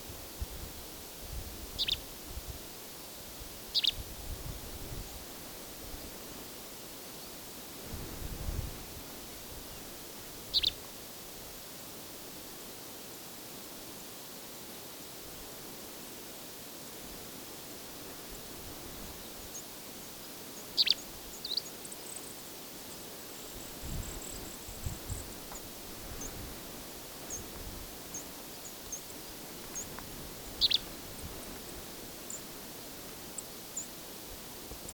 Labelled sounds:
American Grey Flycatcher (Empidonax wrightii)
- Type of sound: song
- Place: Bear Canyon, Pryor Mountains, Carbon County, Montana, United States
- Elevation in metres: 1600
- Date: 2017-05-20 09:17